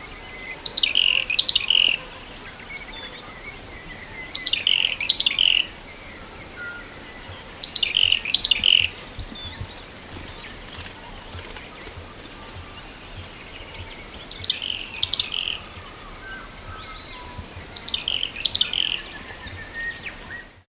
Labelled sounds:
Red-capped Robin (Petroica goodenovii)
- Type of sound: call